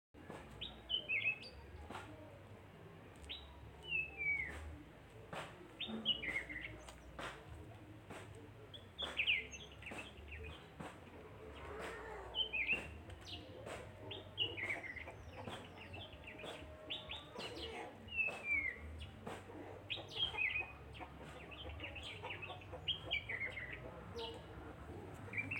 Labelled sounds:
Cape Robin-Chat (Cossypha caffra)
- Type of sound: song
- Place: sanawari, arusha, Tanzania
- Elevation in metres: 1500
- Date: 2020-02-16
- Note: early morning song